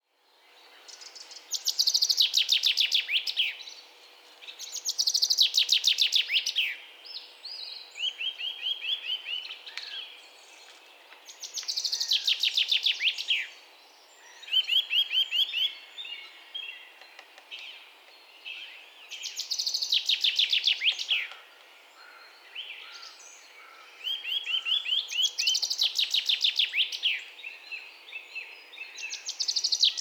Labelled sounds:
Common Chaffinch (Fringilla coelebs)
- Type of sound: song
- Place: Rheindelta - Rheinholz, Gaißau, Vorarlberg, Austria
- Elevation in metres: 420
- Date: 2022-03-13 07:00